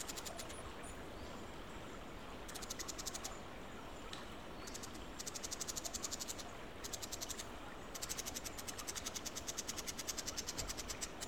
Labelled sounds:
Yellow-throated Scrubwren (Neosericornis citreogularis)